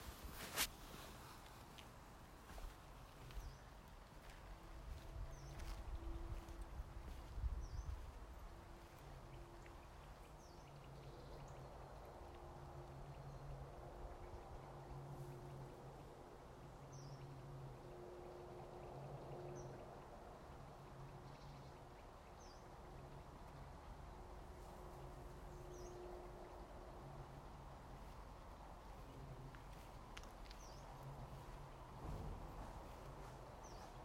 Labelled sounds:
Yellow-browed Warbler (Phylloscopus inornatus)
- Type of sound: call
- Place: Lysekil Municipality, Västra Götalands län, Sweden
- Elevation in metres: 40
- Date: 2020-09-30 13:00